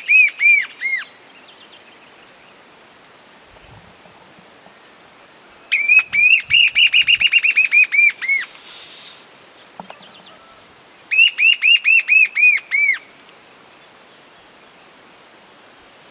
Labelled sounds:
Narrow-billed Woodcreeper (Lepidocolaptes angustirostris)
- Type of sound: song